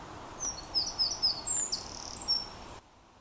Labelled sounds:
Eurasian Wren (Troglodytes troglodytes)
- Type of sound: song
- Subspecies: indigenus
- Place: Rosyth, Fife, Scotland, United Kingdom
- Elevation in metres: 30
- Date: 2018-08-03 10:00
- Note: Singing loudly from canopy